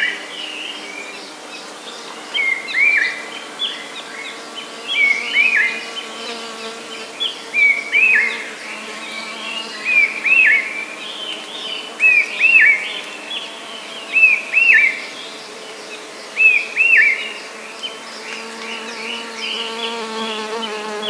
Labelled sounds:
Large Hawk-Cuckoo (Hierococcyx sparverioides)
- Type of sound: song